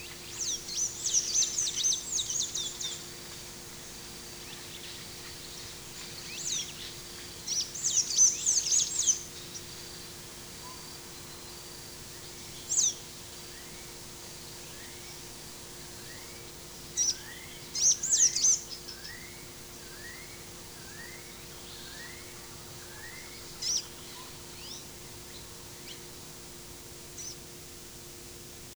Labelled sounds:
Blue-grey Tanager (Thraupis episcopus)
- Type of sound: song